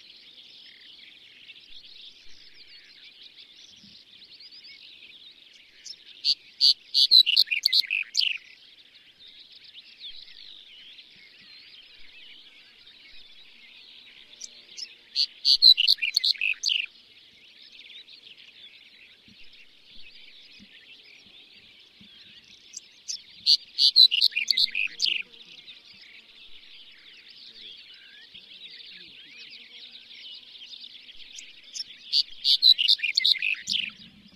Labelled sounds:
Red-headed Bunting (Emberiza bruniceps)
- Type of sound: song